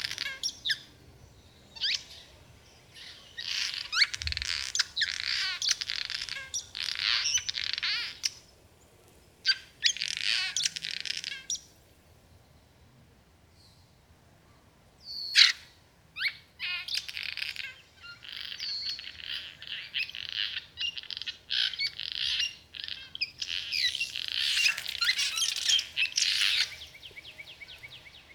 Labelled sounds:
American Cliff Swallow (Petrochelidon pyrrhonota)